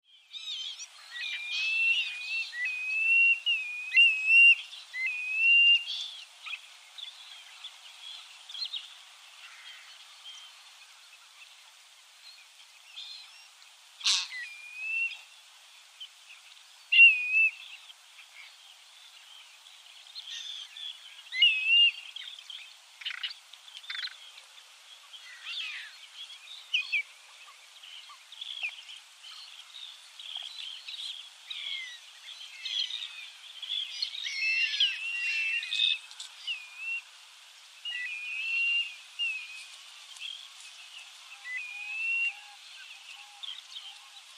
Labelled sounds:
Grey Plover (Pluvialis squatarola)
- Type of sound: call, song
- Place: Haversi rand, Riguldi, Noarootsi Parish, Lääne County, Estonia
- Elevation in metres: 0
- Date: 2017-08-03 20:37